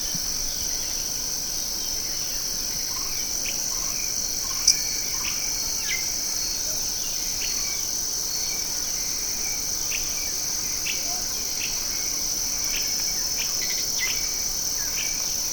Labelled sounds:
Cockerell's Fantail (Rhipidura cockerelli)
- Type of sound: call
- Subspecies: septentrionalis
- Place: near Sisivi, Autonomous Region of Bougainville, Papua New Guinea
- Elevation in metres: 750
- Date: 2014-05-29 16:30
- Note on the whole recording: Rather unobtrusive. Calling from branch late in day